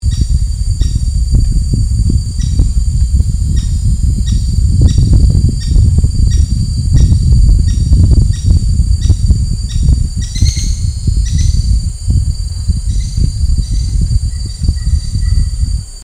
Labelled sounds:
Maroon Woodpecker (Blythipicus rubiginosus)
- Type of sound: call, song
- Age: adult
- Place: Johor, Panti Forest Reserve, Bunker Trail, Malaysia
- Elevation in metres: 30
- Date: 2019-12-23 10:00